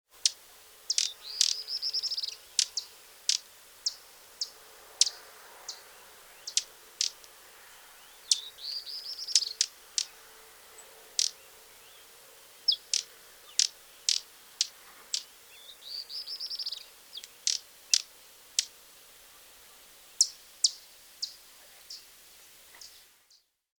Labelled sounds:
Sparkling Violetear (Colibri coruscans)
- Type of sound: call, song
- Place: Lake Huacarpay, Cusco, Peru
- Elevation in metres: 3100
- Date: 2016-12-29